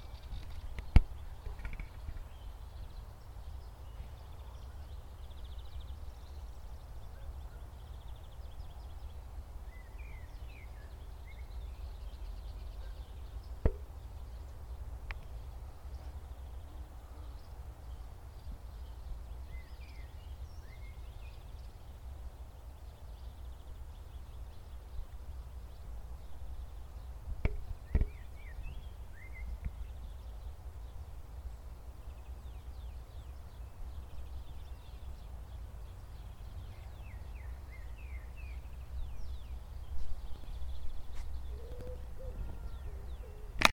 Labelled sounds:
European Greenfinch (Chloris chloris)
- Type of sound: song